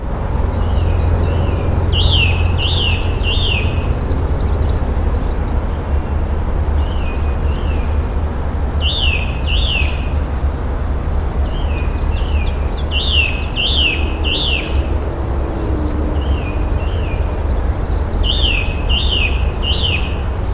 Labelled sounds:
Snowy-cheeked Laughingthrush (Ianthocincla sukatschewi)
- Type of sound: song
- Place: Gonggangling, Jiuzhaigou County, Sichuan, China
- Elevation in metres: 3600
- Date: 2017-06-30 10:00